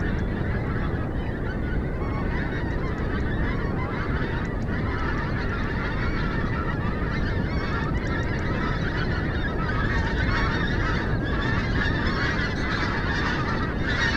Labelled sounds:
Pink-footed Goose (Anser brachyrhynchus)